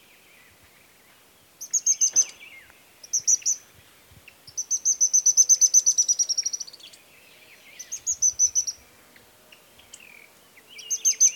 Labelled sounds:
Stripe-crowned Spinetail (Cranioleuca pyrrhophia)
- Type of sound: song
- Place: Filadelfia, Boquerón, Paraguay
- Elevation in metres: 150
- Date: 2014-09-20 06:30